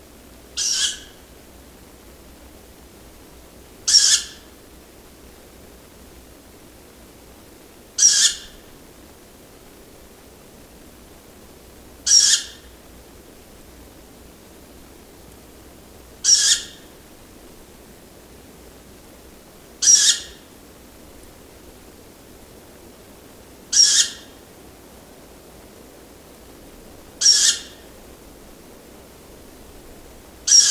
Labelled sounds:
Tawny Owl (Strix aluco)
- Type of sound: begging call